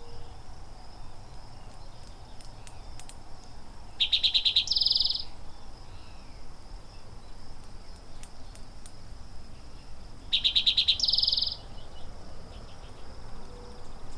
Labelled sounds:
Spotted Towhee (Pipilo maculatus)
- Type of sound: song